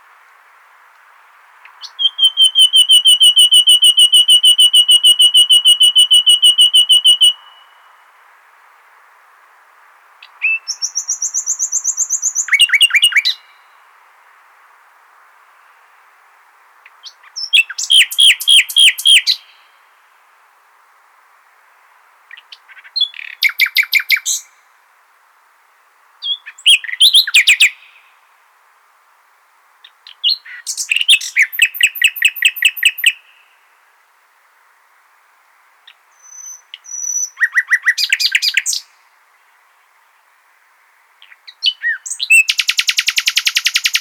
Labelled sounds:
Common Nightingale (Luscinia megarhynchos)
- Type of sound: song